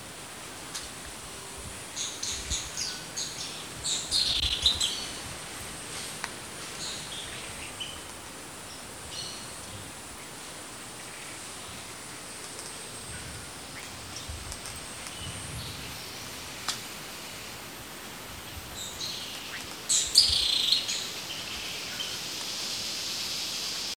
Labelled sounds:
Golden-headed Manakin (Ceratopipra erythrocephala)
- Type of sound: display vocalizations